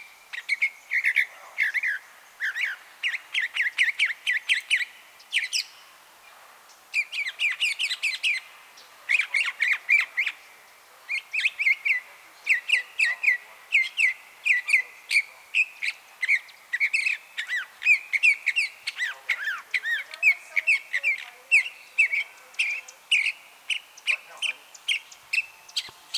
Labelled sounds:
Northern Mockingbird (Mimus polyglottos)
- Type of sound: song